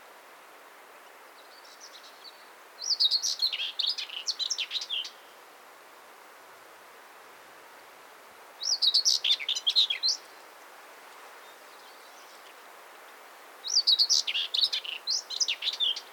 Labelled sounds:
Common Whitethroat (Curruca communis)
- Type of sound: song